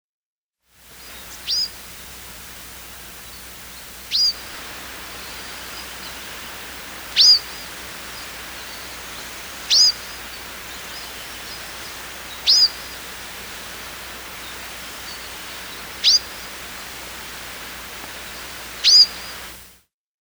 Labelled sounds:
Dark-rumped Rosefinch (Carpodacus edwardsii)
- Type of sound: call
- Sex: male
- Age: adult
- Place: Dhap Kharka camp, Sankhuwasabha (near Yaphu), Koshi, Eastern Development Region, Nepal
- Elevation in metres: 2600
- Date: 1990-03-31 07:00
- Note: A cautionary tale. Originally identified visually (we were using Fleming's Birds of Nepal at the time) as Pink-browed Rosefinch, this recording was included in the 1993 cassette Birdsongs of the Himalayas but, after using XC long after the fact, I concluded that this was a match for Dark-rumped and it was visually confirmed after consulting Birds of the Indian Subcontinent Grimmett, Inskipps